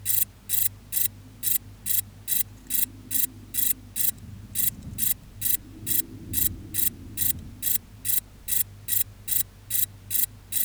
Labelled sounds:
Greek Bush-cricket (Rhacocleis graeca)
- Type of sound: calling song
- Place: Mt. Parnassos, 2011-09-03 loc.2, Greece
- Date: 2011-09-07